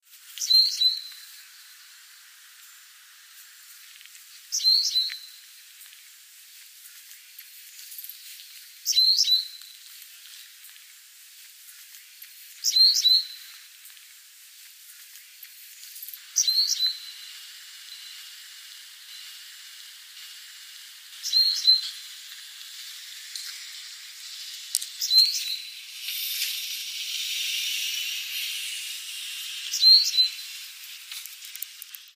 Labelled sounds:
Spotted Towhee (Pipilo maculatus)
- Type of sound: song
- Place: Vesuvius Ferry (near Vesuvius), Capital, British Columbia, Canada
- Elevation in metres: 10
- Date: 2013-06-15 14:17
- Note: Recording of Spotted Towhee near the Vesuvius Ferry Dock. It was a sunny and warm day with little wind. The Towhee was both stationary out in the open and moving through the branches near the top of a 7 or 8 meter high tree and it raised his beak skyward while singing. The recording was made with an iPhone 4. Some voices were removed from between calls without affecting the timing. The recording was also normalized and high-pass filtered with 2500 Hz cutoff and rolloff of 24 db per octave. I had not heard a Spotted Towhee before with a simple 2-note song with no trill. Searching through other XC recordings I did find several similar recordings ('XC127027', 'XC127001', 'XC104800', 'XC126677') though the actual sound of the notes varied. I have no idea how to interpret the call or the similarity with the other recordings